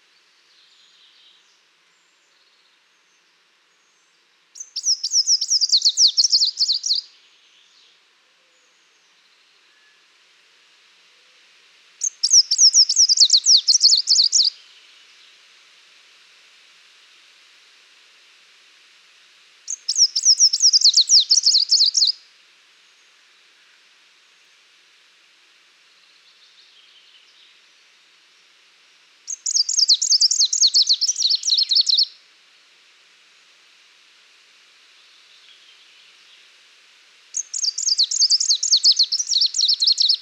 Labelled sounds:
Greenish Warbler (Phylloscopus trochiloides)
- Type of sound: song